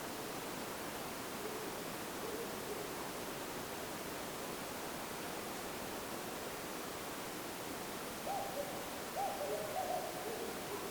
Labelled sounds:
African Wood Owl (Strix woodfordii)
- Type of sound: song